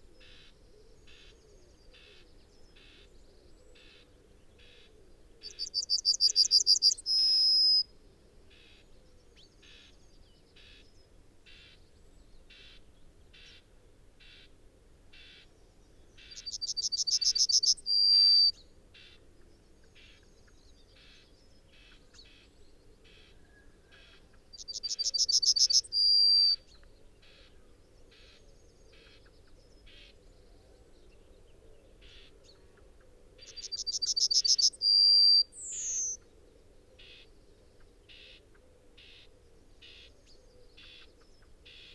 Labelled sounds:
Yellowhammer (Emberiza citrinella)
- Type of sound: song